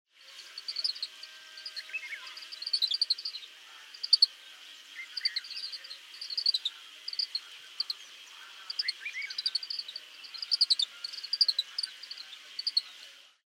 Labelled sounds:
Yellow-breasted Greenfinch (Chloris spinoides)
- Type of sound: call
- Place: Pangot, Uttarakhand, India
- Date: 2019-04-11 17:00